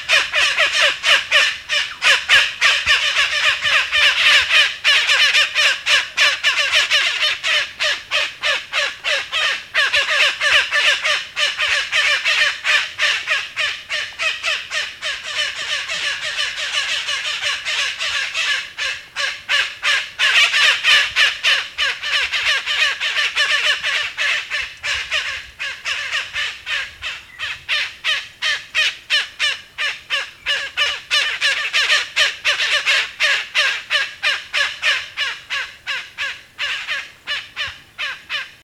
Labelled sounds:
Solomons Cockatoo (Cacatua ducorpsii)
- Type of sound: call